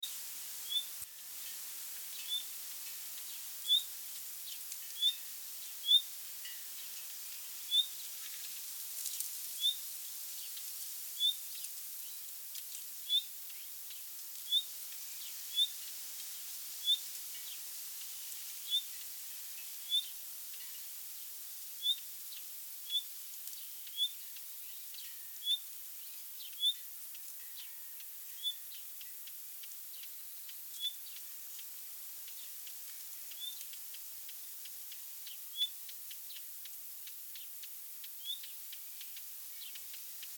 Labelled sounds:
Common Nightingale (Luscinia megarhynchos)
- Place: Sierra de Béjar (near Valdehijaderos), Salamanca, Castile and León, Spain
- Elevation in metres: 750
- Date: 2022-07-03 12:00